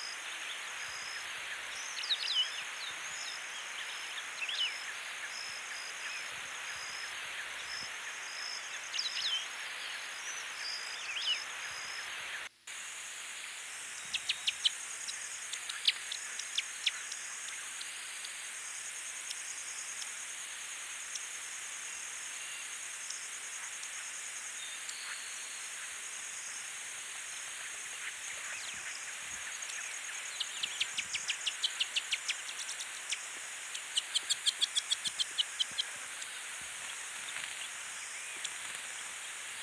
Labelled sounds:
Wedge-tailed Grass Finch (Emberizoides herbicola)
- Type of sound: song